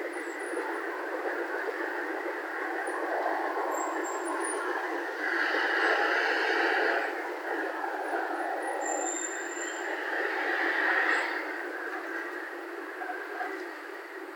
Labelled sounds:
Common Blackbird (Turdus merula)
- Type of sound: call